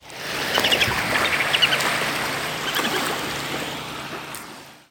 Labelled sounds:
Ruddy Turnstone (Arenaria interpres)
- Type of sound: flight call
- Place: Cassano allo Ionio, Provincia di Cosenza, Calabria, Italy
- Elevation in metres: 0
- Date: 2019-09-09 11:30